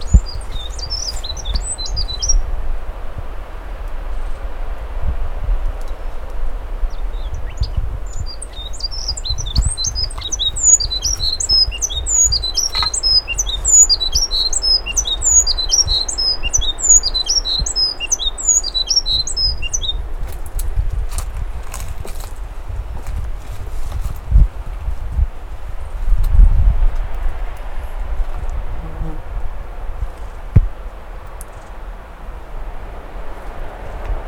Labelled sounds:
Timberline Wren (Thryorchilus browni)
- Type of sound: song